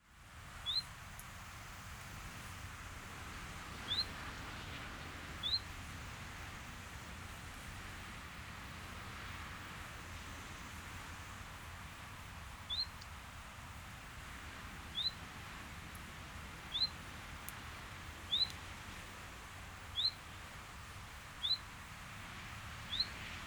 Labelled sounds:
Common Redstart (Phoenicurus phoenicurus)
- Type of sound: call
- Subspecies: phoenicurus
- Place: La Couvertoirade, Aveyron, Occitanie, France
- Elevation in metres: 700
- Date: 2017-08-09 14:05